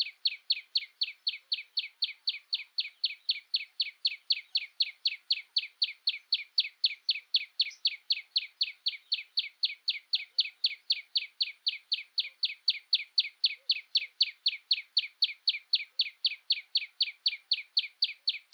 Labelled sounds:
Common Tailorbird (Orthotomus sutorius)
- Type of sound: song